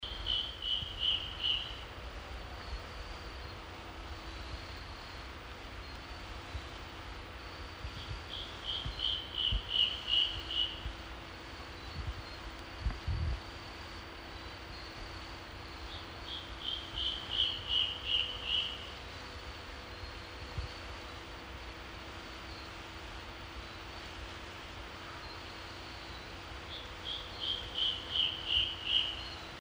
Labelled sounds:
Black-billed Scythebill (Campylorhamphus falcularius)
- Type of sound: song
- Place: Itatiaia NP, Tres Picos trail, RJ, Brazil
- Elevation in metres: 1300
- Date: 2006-06-10 18:40